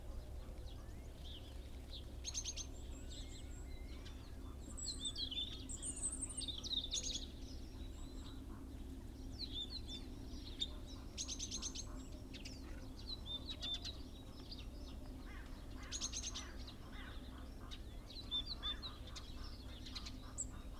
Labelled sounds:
Great Tit (Parus major)
- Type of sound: call
- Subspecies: newtoni
- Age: adult
- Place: Ryedale District, (near Helperthorpe), North Yorkshire, England, United Kingdom
- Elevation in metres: 80
- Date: 2021-01-24 08:55
- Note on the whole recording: Great tit call ... dpa 4060s clipped to twigs to Zoom H5 ... not edited ... background noise